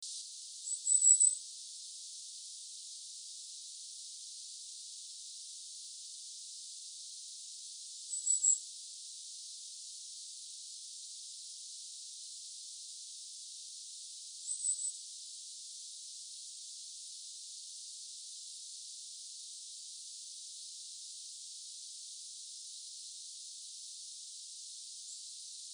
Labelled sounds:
Goldcrest (Regulus regulus)
- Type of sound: call
- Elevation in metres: 500
- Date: 2016-10-29 08:30